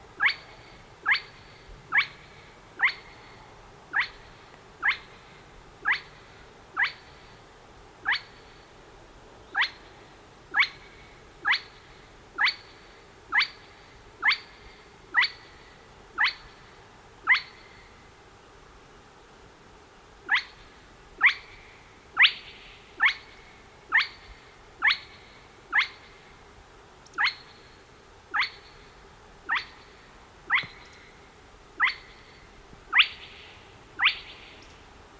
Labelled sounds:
Spotted Crake (Porzana porzana)
- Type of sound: song